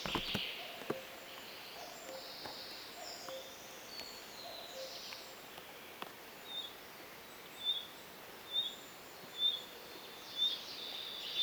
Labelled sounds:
Red-breasted Flycatcher (Ficedula parva)